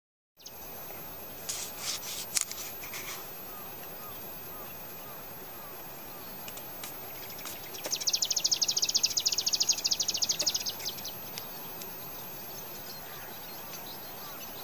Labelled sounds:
Marsh Grassbird (Helopsaltes pryeri)
- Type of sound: song
- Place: Osaka, Osaka, Japan
- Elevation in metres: 10
- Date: 2019-05-01 09:45